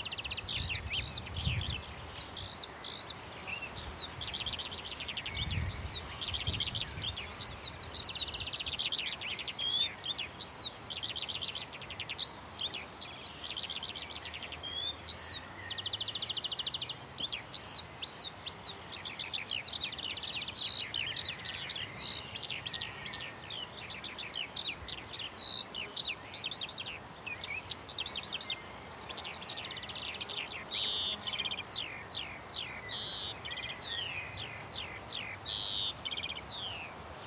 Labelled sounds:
Eurasian Skylark (Alauda arvensis)
- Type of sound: song